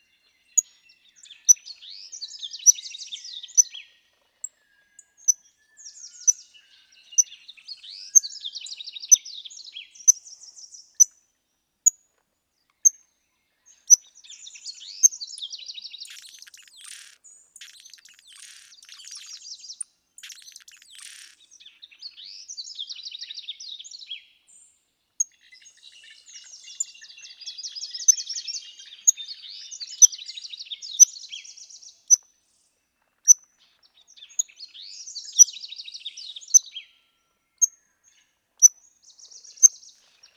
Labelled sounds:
Blue-throated Mountaingem (Lampornis clemenciae)
- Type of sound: song